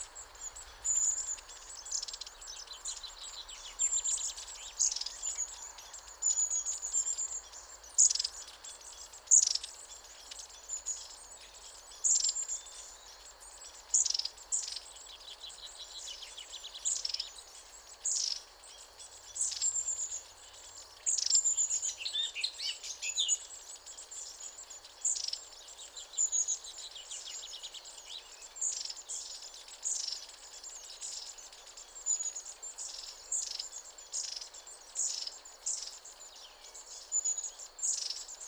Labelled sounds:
Long-tailed Tit (Aegithalos caudatus)
- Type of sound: call
- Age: adult, juvenile
- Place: Galez, Hautes-Pyrénées, Occitanie, France
- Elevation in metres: 460
- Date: 2020-05-03 18:51